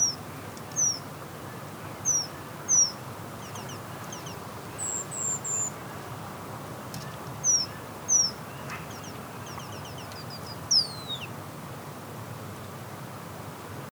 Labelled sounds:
White-crowned Penduline Tit (Remiz coronatus)